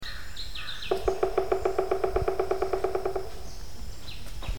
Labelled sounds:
White-bellied Woodpecker (Dryocopus javensis)
- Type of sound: drumming
- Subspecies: hodgsonii
- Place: Molem National Park, Goa, India
- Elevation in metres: 70
- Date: 2010-01-11 10:00